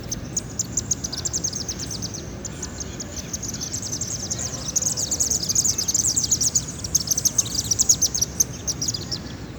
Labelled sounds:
Sick's Swift (Chaetura meridionalis)
- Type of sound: flight call
- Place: Rua Lopes Quintas, Rio de Janeiro, Brazil
- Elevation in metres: 30
- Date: 2020-09-13 17:00